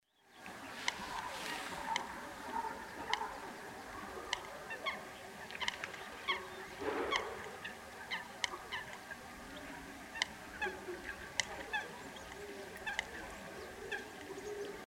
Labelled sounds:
Eurasian Coot (Fulica atra)
- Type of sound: bill clattering
- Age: adult
- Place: Beijing, Beijing, China
- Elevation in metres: 480
- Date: 2023-04-01 07:49